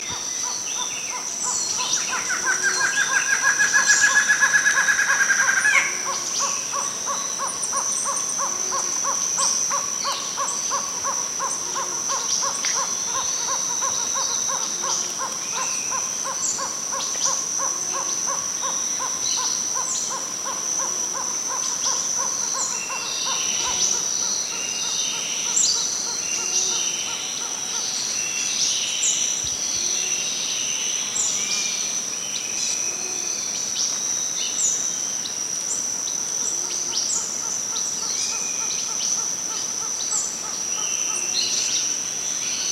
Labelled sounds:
Slaty-tailed Trogon (Trogon massena)